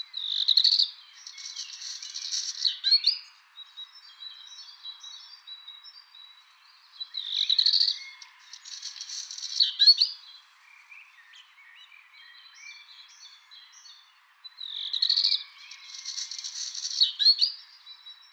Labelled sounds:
Black Redstart (Phoenicurus ochruros)
- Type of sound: song